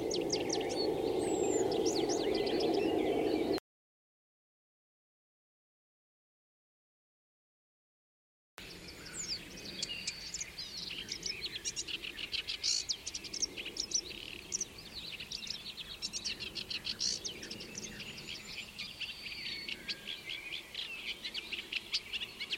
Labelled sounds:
Red-backed Shrike (Lanius collurio)